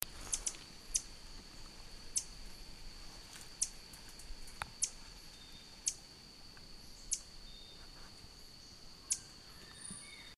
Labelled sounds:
Crowned Woodnymph (Thalurania colombica)
- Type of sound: call
- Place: Santa Cecilia, Serrania de San Lucas, Colombia
- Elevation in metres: 1550
- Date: 2010-01-10 08:30
- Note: Female, calling whilst in the hand. ID of species is moot as males have both a violet and green crown in this part of the world